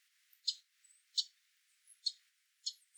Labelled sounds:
Wilson's Warbler (Cardellina pusilla)
- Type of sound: call
- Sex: male
- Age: adult
- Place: Sendero de la Fila, Cedral, Montes de Oro, San Ramón, Provincia de Puntarenas, Costa Rica
- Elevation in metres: 1200
- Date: 2020-09-28 16:00